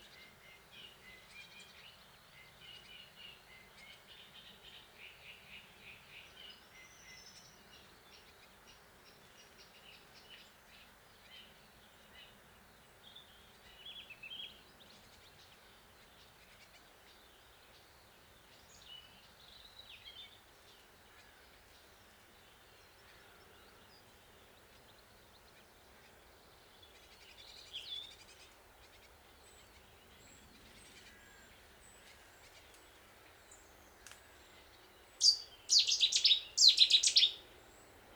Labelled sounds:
Cetti's Warbler (Cettia cetti)
- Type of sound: song